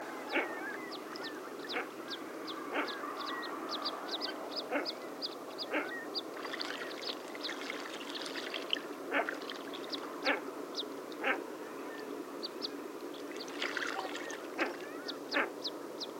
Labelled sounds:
Red-breasted Merganser (Mergus serrator)
- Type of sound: begging call
- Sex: female
- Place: Rakkfjorden, Tromsø, Norway
- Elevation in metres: 0
- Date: 2017-08-03 07:00
- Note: Female with 8-10 week old chicks on water. Telinga stereo + Zoom H5